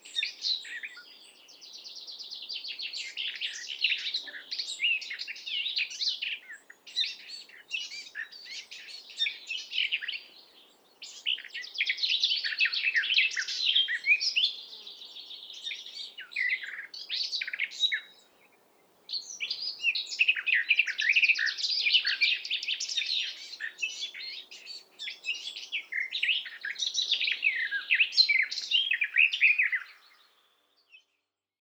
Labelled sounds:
Garden Warbler (Sylvia borin)
- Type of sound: song